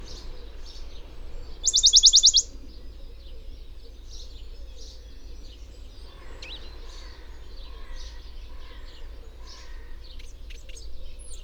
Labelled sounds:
Western Bonelli's Warbler (Phylloscopus bonelli)
- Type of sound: call, song
- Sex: male
- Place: Old Town, Isles of Scilly, England, United Kingdom
- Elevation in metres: 5
- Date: 2017-05-07 06:10
- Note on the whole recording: Recorded with a Telinga Universal Parabolic Dish MK2 with Sennheiser ME62 plus Fostex FR-2LE